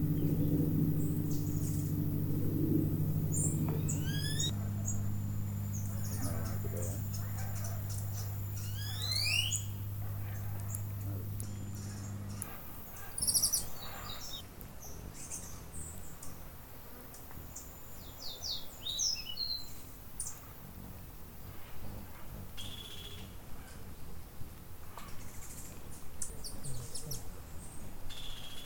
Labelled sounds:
Mangrove Hummingbird (Amazilia boucardi)
- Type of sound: song